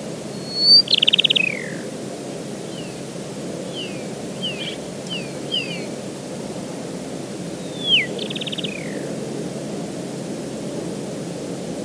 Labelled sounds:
African Rock Pipit (Anthus crenatus)
- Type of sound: song